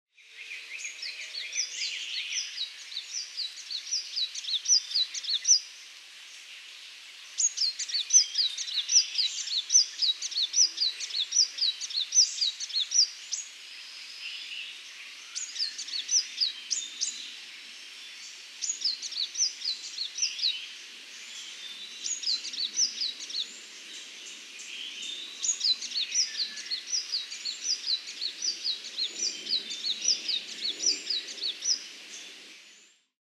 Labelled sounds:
Purple-rumped Sunbird (Leptocoma zeylonica)
- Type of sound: song
- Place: Chinnar Wildlife Sanctuary--Chinnar, Tiruppur County, Tamil Nadu, India
- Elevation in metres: 600
- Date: 2017-04-16 10:30
- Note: In dry forest bordering a river. ID certainty 80%